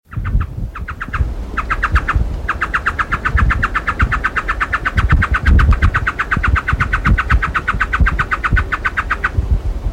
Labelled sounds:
Blackish Tapaculo (Scytalopus latrans)
- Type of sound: call, song
- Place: Cajanuma, Podocarpus NP, Ecuador
- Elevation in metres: 2500
- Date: 1999-10-10 08:00